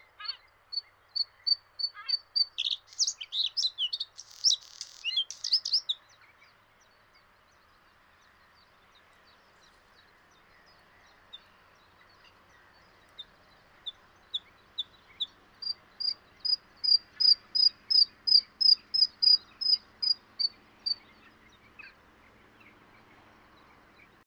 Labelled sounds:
Bluethroat (Luscinia svecica)
- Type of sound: song